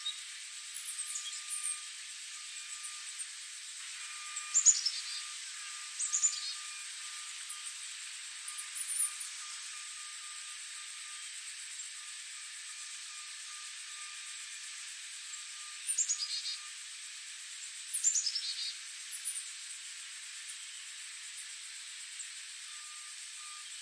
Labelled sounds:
Carolina Chickadee (Poecile carolinensis)
- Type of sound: call
- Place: Bishop Gadsden, United States
- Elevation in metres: 0
- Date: 2015-08-07 15:30